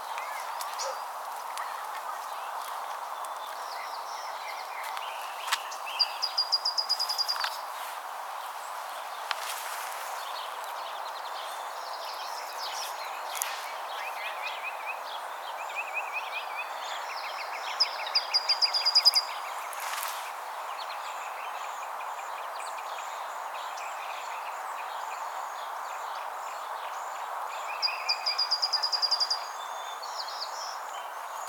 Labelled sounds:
California Towhee (Melozone crissalis)
- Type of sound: song